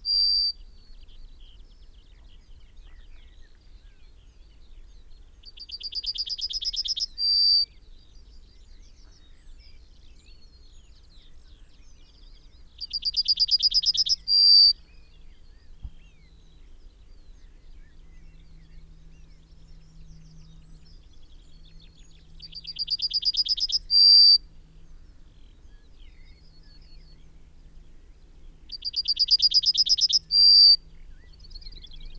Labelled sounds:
Yellowhammer (Emberiza citrinella)
- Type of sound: song